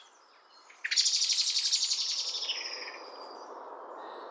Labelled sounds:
Common Blackbird (Turdus merula)
- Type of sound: call
- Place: Bernissart, Hainaut, Wallonie, Belgium
- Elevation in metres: 20
- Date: 2021-03-07 08:35